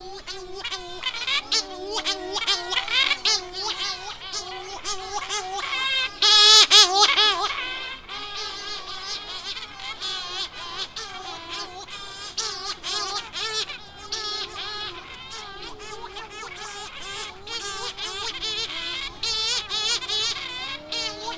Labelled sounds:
Cory's Shearwater (Calonectris borealis)
- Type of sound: song
- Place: Fajã da Serreta, Angra do Heroísmo, Azores, Portugal
- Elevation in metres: 50
- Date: 2022-04-30 20:43